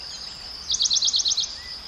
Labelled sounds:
Western Bonelli's Warbler (Phylloscopus bonelli)
- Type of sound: song
- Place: Vila Pouca de Aguiar, Vila Pouca de Aguiar, Vila Real, Portugal
- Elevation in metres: 650
- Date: 2017-05-07 10:00